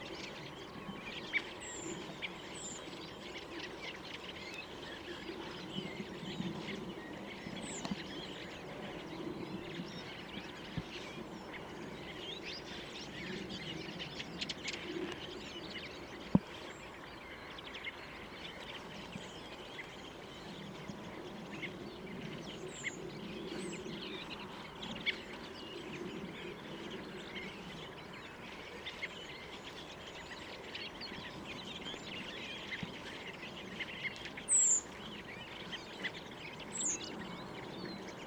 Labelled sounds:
Redwing (Turdus iliacus)
- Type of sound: call, song
- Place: Moisson, Yvelines, Île-de-France, France
- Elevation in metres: 30
- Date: 2018-11-24 09:00